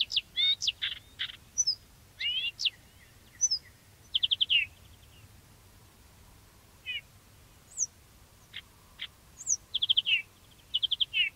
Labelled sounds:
Blyth's Reed Warbler (Acrocephalus dumetorum)